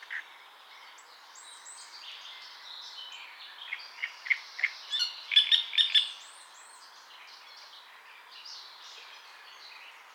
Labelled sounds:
Great Reed Warbler (Acrocephalus arundinaceus)